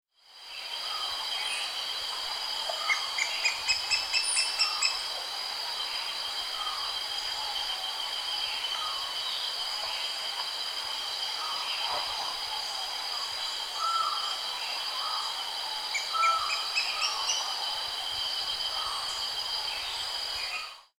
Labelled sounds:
Plumbeous-crowned Tyrannulet (Phyllomyias plumbeiceps)
- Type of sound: call
- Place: RNA Reinita Cielo Azul, San Vicente de Chucurí, Santander, Colombia, 1900m, N
- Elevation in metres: 1900
- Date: 2011-01-31 08:00